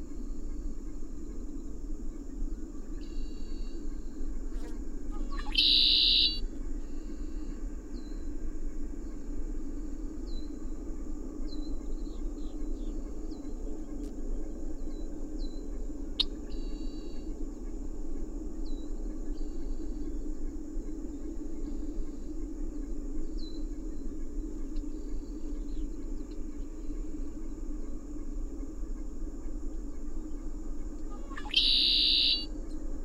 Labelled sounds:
Red-winged Blackbird (Agelaius phoeniceus)
- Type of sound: song